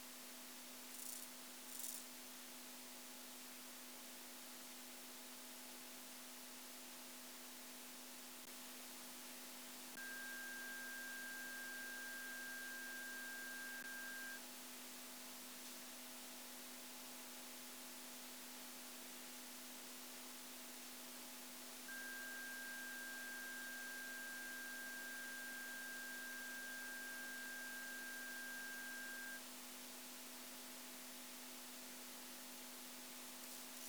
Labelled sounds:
Chorthippus mollis
- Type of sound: calling song